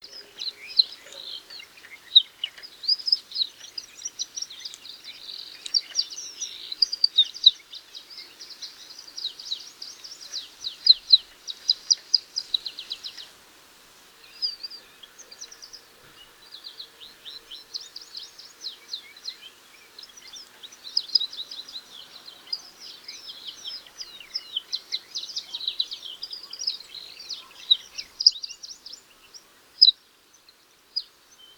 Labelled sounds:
Atlantic Canary (Serinus canaria)
- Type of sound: song
- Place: Erjos, Tenerife, Canarias, Spain
- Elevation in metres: 1000
- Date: 2010-12-14 07:00